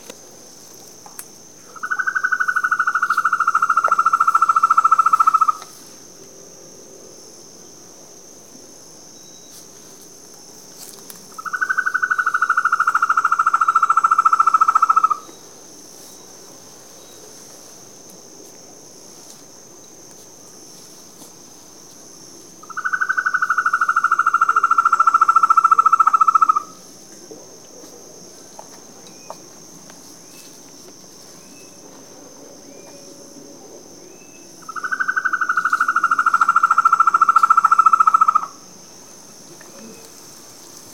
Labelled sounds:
Masked Antpitta (Hylopezus auricularis)
- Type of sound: song
- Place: Hamburgo, Riberalta, Beni, Bolivia
- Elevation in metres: 130
- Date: 2018-07-21 17:30